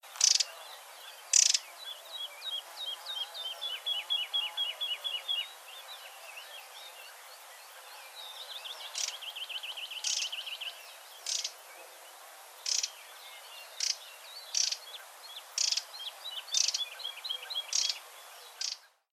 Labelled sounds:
Moltoni's Warbler (Curruca subalpina)
- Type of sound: call
- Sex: female
- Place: Gesturi (near Giara di Gesturi), Provincia del Medio Campidano, Sardegna, Italy
- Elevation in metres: 600
- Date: 2017-05-15 09:30
- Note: same ind. as XC370639